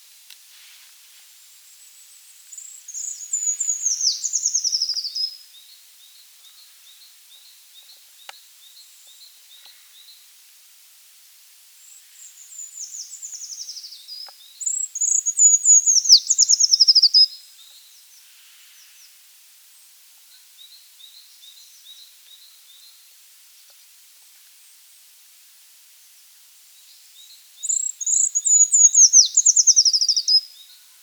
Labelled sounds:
Eurasian Treecreeper (Certhia familiaris)
- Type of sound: song
- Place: Amance, Meurthe-et-Moselle, Grand Est, France
- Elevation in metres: 260
- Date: 2017-02-19 17:00